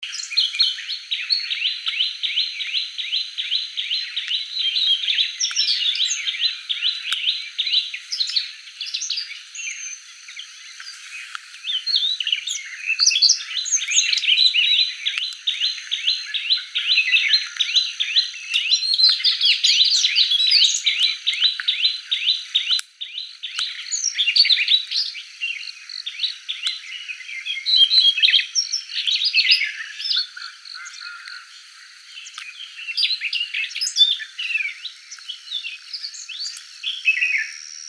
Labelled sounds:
Siberian Rubythroat (Calliope calliope)
- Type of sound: song
- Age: adult
- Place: Hemen, Huangqiang, Haifeng, Shan Wei Shi, Guangdong Province, China
- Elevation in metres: 20
- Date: 2010-04-04 07:00